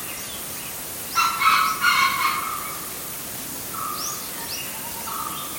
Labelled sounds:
Grey Junglefowl (Gallus sonneratii)
- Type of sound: call
- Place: Tamhini, Pune, India
- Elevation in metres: 600
- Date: 2011-04-09 17:37